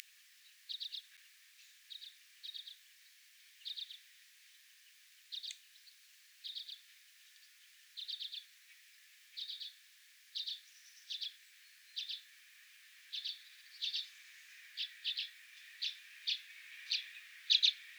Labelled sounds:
Common Redpoll (Acanthis flammea)
- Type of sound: flight call
- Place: Feuguerolles-Bully (Feuguerolles bourg), Calvados, Normandie, France
- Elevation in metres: 60
- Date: 2023-12-02 08:23